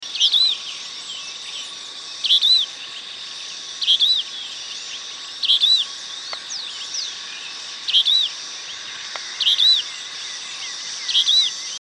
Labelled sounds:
Yellow-bellied Elaenia (Elaenia flavogaster)
- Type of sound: dawn song, song
- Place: Viçosa, Minas Gerais, Brazil
- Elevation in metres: 800
- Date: 2012-10-30 06:30